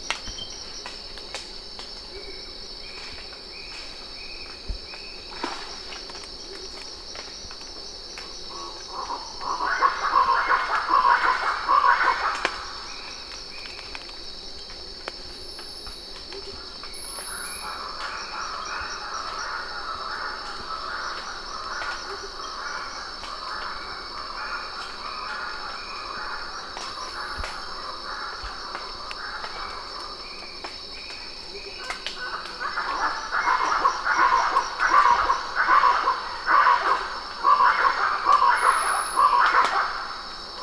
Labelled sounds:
Little Chachalaca (Ortalis motmot)
- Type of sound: song